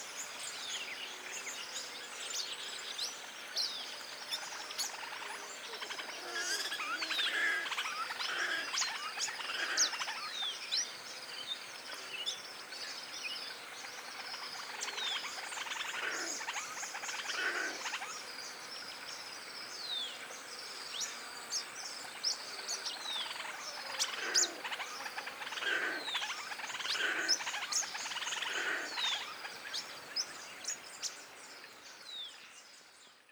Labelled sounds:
Black Crake (Zapornia flavirostra)
- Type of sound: song